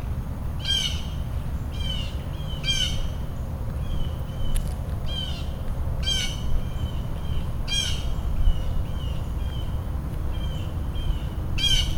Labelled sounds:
Blue Jay (Cyanocitta cristata)
- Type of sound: song